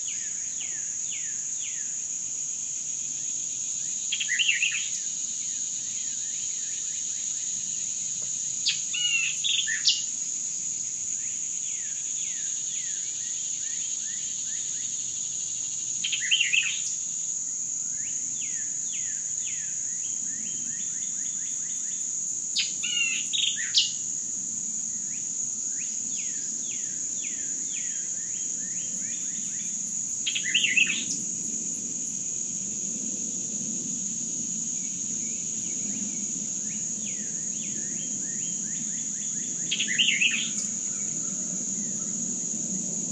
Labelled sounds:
White-eyed Vireo (Vireo griseus)
- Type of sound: song
- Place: Barataria Preserve, Jean Lafitte NHP, Jefferson Parish, Louisiana, United States
- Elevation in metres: 0
- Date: 2015-06-25 07:30
- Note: Recorded using an iPhone with Edutige EIM-001 i-Mic. The bird was singing from the mid-story of a cypress-tupelo swamp, and was paired with a second individual